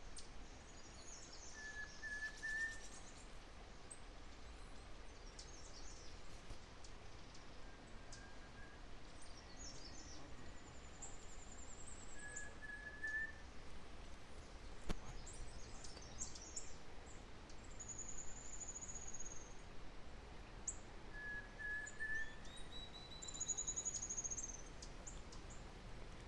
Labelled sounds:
Rufous-faced Antpitta (Grallaria erythrotis)
- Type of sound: song